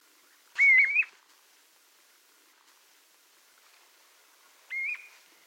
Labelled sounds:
Common Ringed Plover (Charadrius hiaticula)
- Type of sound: call
- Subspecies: psammodromus
- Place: Longyearbyen, Svalbard, Norway
- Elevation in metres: 20
- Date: 2018-06-09 05:00